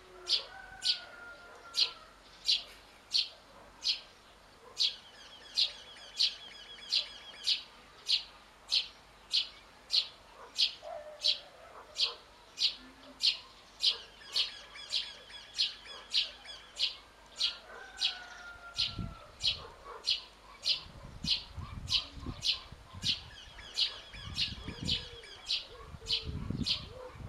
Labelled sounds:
Eurasian Wryneck (Jynx torquilla)
- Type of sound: song